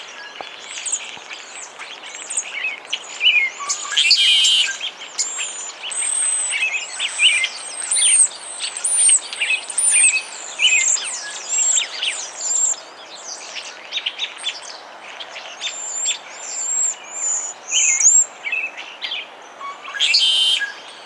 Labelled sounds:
Red-winged Blackbird (Agelaius phoeniceus)
- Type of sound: call
- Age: adult
- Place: Vancouver Island (near Victoria), Capital, British Columbia, Canada
- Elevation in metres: 10
- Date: 2021-03-18 16:30
- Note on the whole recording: Calls from single individual (at 4, 20, 30, 40, 48, 54, 60, 67, and 75 seconds on the recording) perched 8 meters above ground in large tree, surrounded by about 20 Common Starlings. Two other Red-winged Blackbirds are perched in another tree 10 meters distant: calling but not heard on this recordings. There are usually a small number (about half a dozen) of Blackbirds breeding each summer in this area